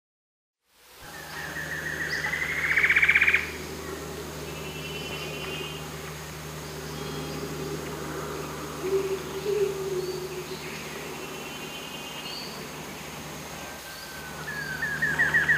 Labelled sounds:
Common Paradise Kingfisher (Tanysiptera galatea)
- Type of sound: song
- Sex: male
- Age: adult
- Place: Brown River, Kairuku-Hiri, Central Province, Papua New Guinea
- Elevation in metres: 20
- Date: 1993-09-26 07:50